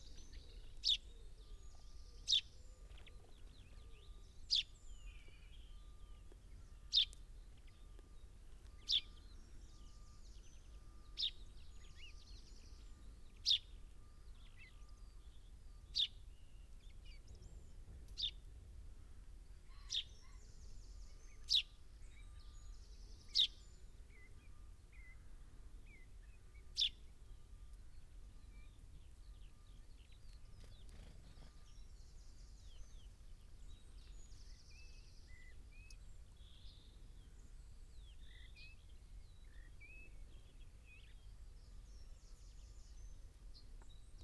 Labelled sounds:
Eurasian Tree Sparrow (Passer montanus)
- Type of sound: call
- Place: Ryedale District (near West Heslerton), North Yorkshire, England, United Kingdom
- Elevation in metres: 170
- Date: 2016-04-12 08:02